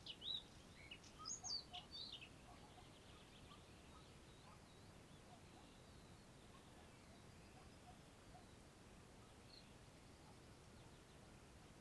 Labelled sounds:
Bluethroat (Luscinia svecica)
- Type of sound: song